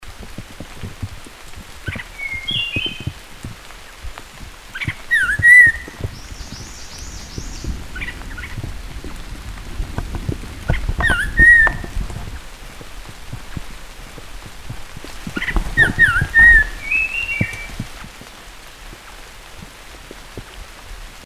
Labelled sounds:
Grey-sided Laughingthrush (Pterorhinus caerulatus)
- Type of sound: call
- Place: Nobding, Bhutan
- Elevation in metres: 2600
- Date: 2019-04-27 08:30